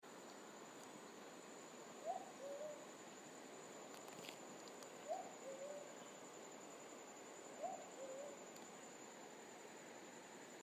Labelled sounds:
Plumbeous Pigeon (Patagioenas plumbea)
- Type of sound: call
- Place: Tumupasa, Iturralde, Departamento Autónomo de La Paz, Bolivia
- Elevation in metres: 550
- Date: 2015-12-07 14:30